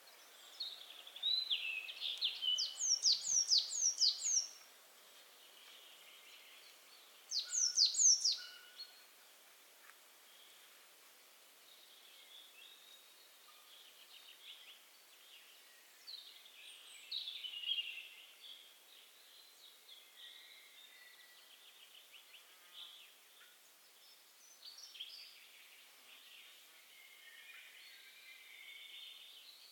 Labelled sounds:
Coal Tit (Periparus ater)
- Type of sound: song
- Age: adult
- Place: Snieznik Massif, Sudeten, Kłodzko County, Lower Silesian Voivodeship, Poland
- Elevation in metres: 1200
- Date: 2023-06-04 17:30
- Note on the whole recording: upper sub-alpine forest - spruce